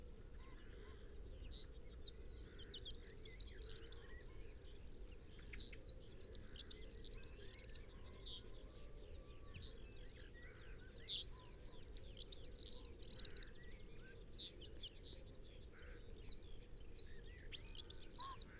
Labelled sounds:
Corn Bunting (Emberiza calandra)
- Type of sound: song
- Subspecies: calandra
- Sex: male
- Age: adult
- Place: Ryedale District (near West Lutton), North Yorkshire, England, United Kingdom
- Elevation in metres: 100
- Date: 2022-03-26 06:17